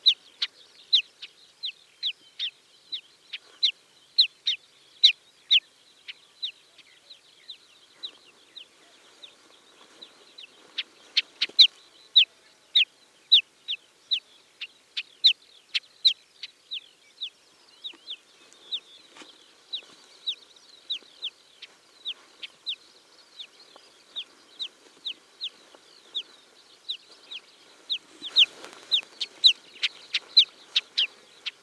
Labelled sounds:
Isabelline Wheatear (Oenanthe isabellina)
- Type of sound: call
- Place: Selenga river delta, Buryatiya Republits, Russian Federation
- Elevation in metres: 460
- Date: 2019-06-23 05:00